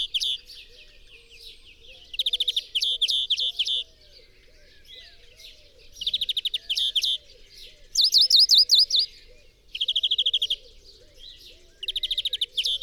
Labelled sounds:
European Greenfinch (Chloris chloris)
- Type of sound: call